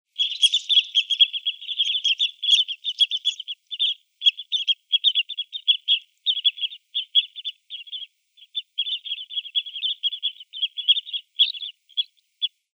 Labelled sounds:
Parrot Crossbill (Loxia pytyopsittacus)
- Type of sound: flight call
- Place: Gmina Choczewo, wejherowski, pomorskie, Poland
- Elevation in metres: 10
- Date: 2018-01-22 14:00